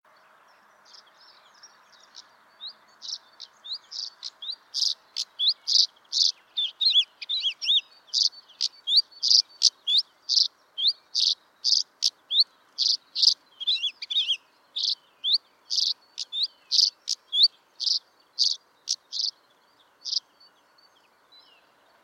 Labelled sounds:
European Stonechat (Saxicola rubicola)
- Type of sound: song
- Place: Tessenderlo, Limburg, Vlaanderen, Belgium
- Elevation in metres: 20
- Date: 2021-03-25 10:20